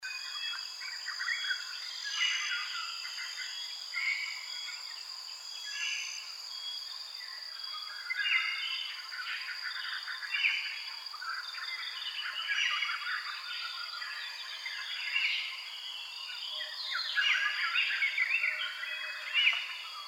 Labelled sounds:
Little Greenbul (Eurillas virens)
- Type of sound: call, song
- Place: The Neck, Bwindi NP, Kinkiizi, Kanungu, Western Region, Uganda
- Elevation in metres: 1500
- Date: 2015-02-28 16:34
- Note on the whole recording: See XC269368. Habitat: primary evergreen forest